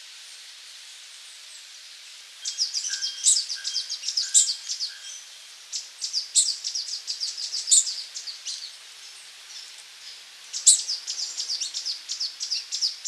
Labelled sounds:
Streak-capped Antwren (Terenura maculata)